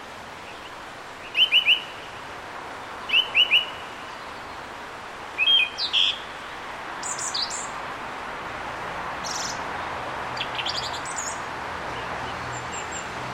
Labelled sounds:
Song Thrush (Turdus philomelos)
- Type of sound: song